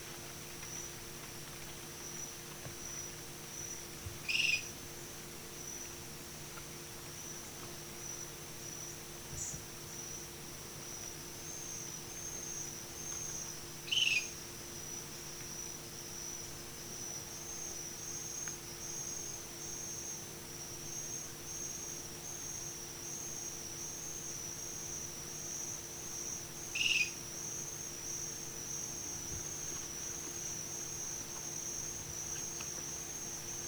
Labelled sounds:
Cinnamon-breasted Tody-Tyrant (Hemitriccus cinnamomeipectus)
- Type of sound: song